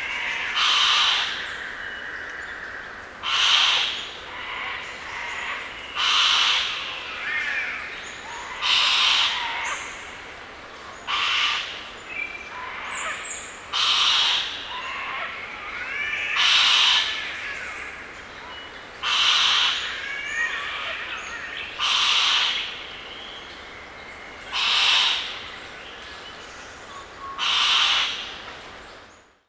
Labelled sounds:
Satin Bowerbird (Ptilonorhynchus violaceus)
- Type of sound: call